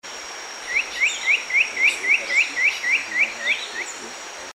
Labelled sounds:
Cocoa Woodcreeper (Xiphorhynchus susurrans)
- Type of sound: song
- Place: Bosque del Rio Tigre Lodge, Osa Peninsula, Costa Rica
- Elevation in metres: 130
- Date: 2014-01-22 11:00